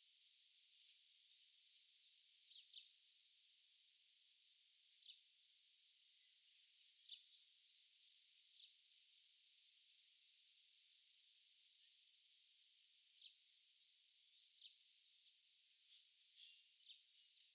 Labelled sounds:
White-crested Tyrannulet (Serpophaga subcristata)
- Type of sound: song